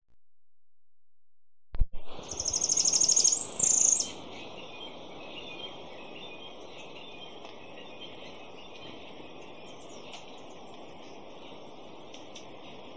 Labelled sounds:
Tropical Parula (Setophaga pitiayumi)
- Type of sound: song
- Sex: male
- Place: Un Poco del Choco, Pichincha, Ecuador
- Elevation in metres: 1700
- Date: 2013-03-23 09:30